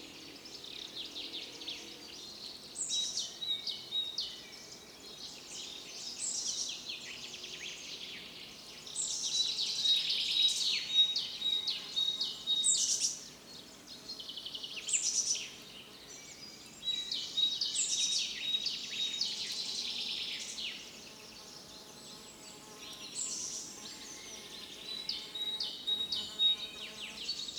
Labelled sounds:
Great Tit (Parus major)
- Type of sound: song